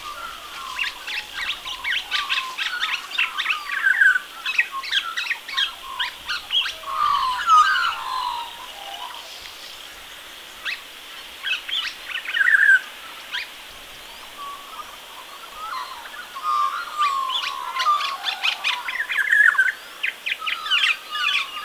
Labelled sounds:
Olive-backed Oriole (Oriolus sagittatus)
- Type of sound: call, song
- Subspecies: sagittatus
- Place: Tucabia, New South Wales, Australia
- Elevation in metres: 10
- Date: 2017-06-14 11:00
- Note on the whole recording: A rather chatty immature bird